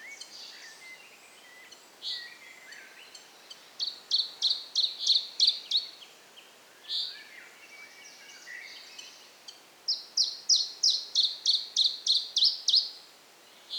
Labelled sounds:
Common Chiffchaff (Phylloscopus collybita)
- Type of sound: song